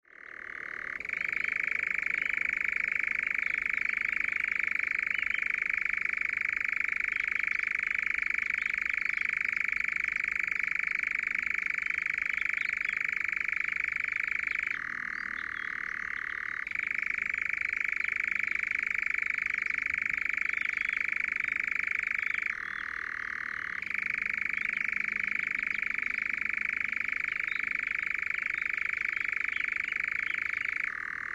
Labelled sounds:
European Nightjar (Caprimulgus europaeus)
- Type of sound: song, wing-clapping
- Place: Ängelholm Municipality, Skåne län, Sweden
- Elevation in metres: 0
- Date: 2019-06-13 22:30
- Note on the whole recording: Singing from a lone pine, then taking off, wingclapping and thereafter countinuing with low song at low elevation/ground